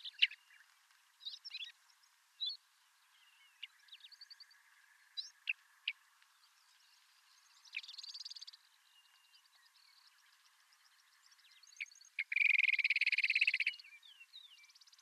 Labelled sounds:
Western Meadowlark (Sturnella neglecta)